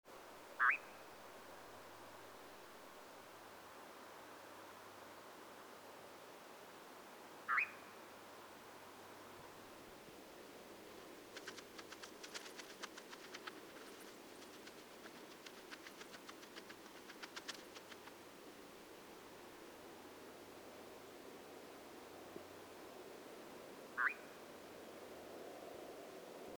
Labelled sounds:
European Nightjar (Caprimulgus europaeus)
- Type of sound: call
- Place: Sweden Mohemmet, Skallhult, Brevik Västergötland, Sweden
- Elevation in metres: 200
- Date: 2011-07-05 00:03